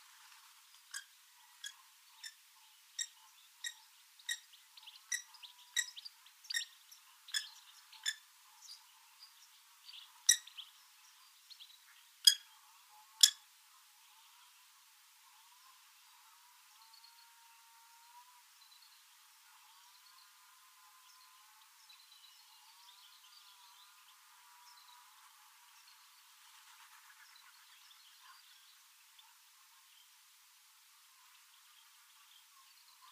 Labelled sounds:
Common Kestrel (Falco tinnunculus)